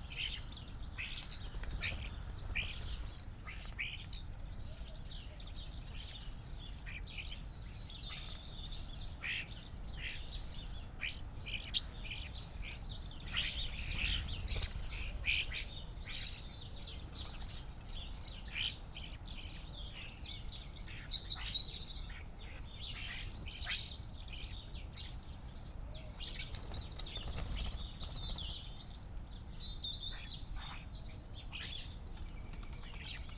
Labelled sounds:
Common Starling (Sturnus vulgaris)
- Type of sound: call